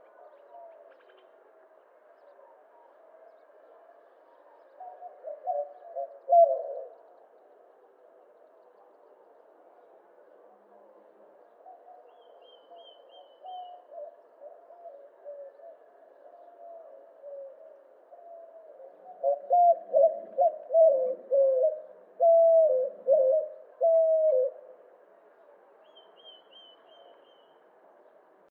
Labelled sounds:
White-winged Dove (Zenaida asiatica)
- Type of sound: song